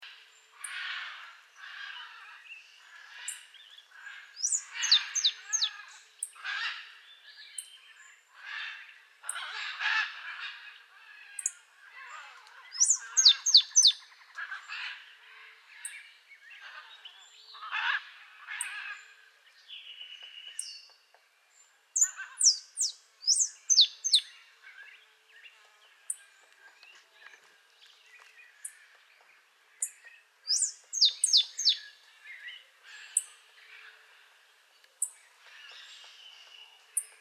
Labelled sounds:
Rusty-crowned Ground Sparrow (Melozone kieneri)
- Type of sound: call, song
- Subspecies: kieneri
- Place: Panuco Road, Sinaloa, Mexico
- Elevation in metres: 600
- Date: 2019-04-23 06:56
- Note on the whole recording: 4-5 m up in shrubbery mass, a semi-concealed perch from which it gave a simple song with high notes as well